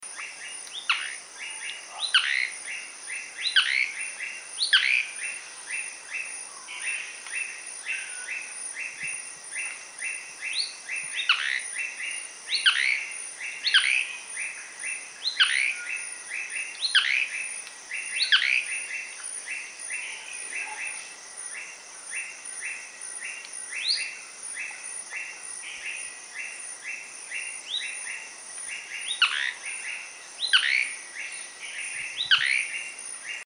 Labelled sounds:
Blue-crowned Manakin (Lepidothrix coronata)
- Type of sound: song
- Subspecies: coronata
- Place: Mitú Cachiveira, Mitú, Colombia
- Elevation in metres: 190
- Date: 2014-02-18